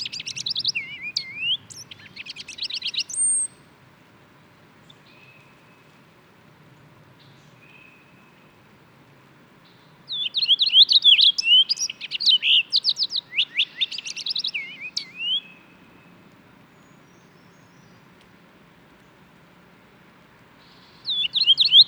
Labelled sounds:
Purple Finch (Haemorhous purpureus)
- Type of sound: song